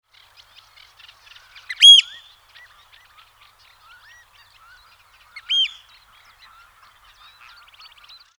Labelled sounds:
Eurasian Oystercatcher (Haematopus ostralegus)
- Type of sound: flight call
- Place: De Blankaart, Diksmuide, West-Vlaanderen, Belgium
- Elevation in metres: 0
- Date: 2019-04-29